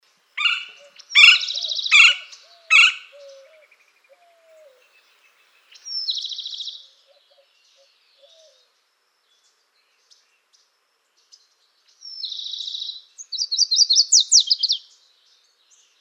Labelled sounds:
Gila Woodpecker (Melanerpes uropygialis)
- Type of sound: call
- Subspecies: uropygialis
- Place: San Bernardino National Wildlife Refuge, Cochise County, Arizona, United States
- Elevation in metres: 1100
- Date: 2015-05-10 10:02